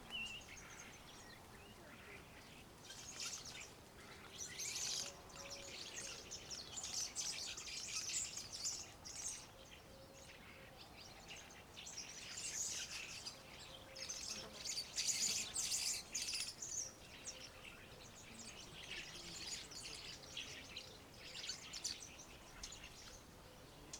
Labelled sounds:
Common Starling (Sturnus vulgaris)
- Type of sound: call
- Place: Gmina Krzemieniewo (near Bojanice), leszczyński, Wielkopolskie, Poland
- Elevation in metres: 100
- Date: 2020-08-29 12:00
- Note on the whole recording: Small orchard in small village adjacent to farmland. Flock of ca. 30 birds foraging on apple trees. Short imitations of Falco tinnunculus, Fulica atra, Corvux monedula and Buteo buteo. Pigs, humans, insects. Recorder Zoom H1N